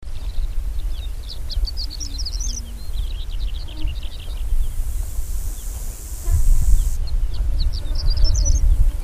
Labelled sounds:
Horned Lark (Eremophila alpestris)
- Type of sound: song
- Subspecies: brandti
- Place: Hustai Nuruu National Park, Mongolia
- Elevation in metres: 1100
- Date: 2010-06-25